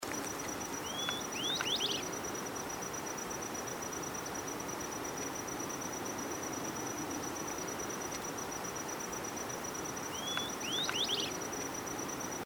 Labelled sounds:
Long-tailed Tyrant (Colonia colonus)
- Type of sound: song
- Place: Brisas, Colombia
- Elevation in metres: 1400
- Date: 2021-01-13 16:00